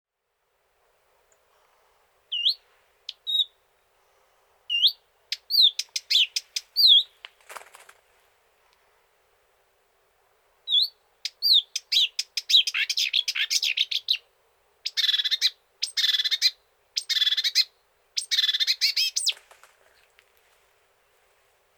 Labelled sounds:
Marsh Warbler (Acrocephalus palustris)
- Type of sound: song
- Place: Działdowo, działdowski, warmińsko-mazurskie, Poland
- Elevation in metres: 140
- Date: 2016-06-18 00:00